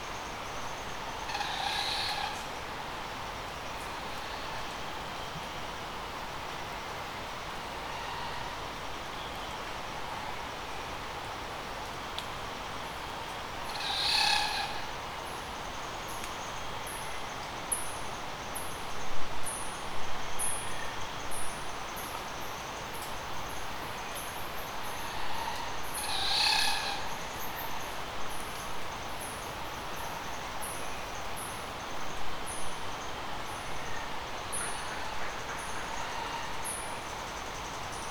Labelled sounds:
African Broadbill (Smithornis capensis)